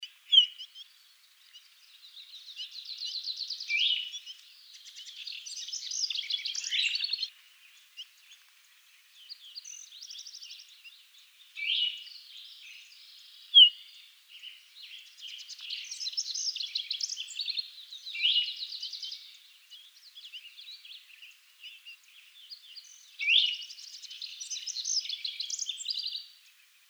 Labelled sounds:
Olive Warbler (Peucedramus taeniatus)
- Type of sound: call
- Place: Heliograph Peak, Pinaleno Mtns, Graham County, Arizona, United States
- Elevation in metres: 2700
- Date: 2015-06-03 09:21
- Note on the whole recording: family group, with seven loud, clear calls from adult; a few little soft notes in the first ten seconds might be juveniles, but I don't know